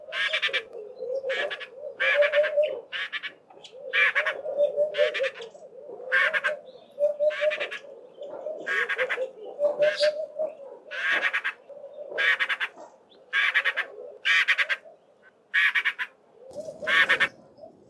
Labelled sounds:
Cape Robin-Chat (Cossypha caffra)
- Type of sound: alarm call
- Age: adult
- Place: 12 Willeton Road (near Makhanda), Western District, Eastern Cape, South Africa
- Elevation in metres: 600
- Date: 2022-09-16 14:00
- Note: Two birds giving the alarm call when they saw a Grey Mongoose walking along the wall near their nest. Recorded on a calm, warm morning in late winter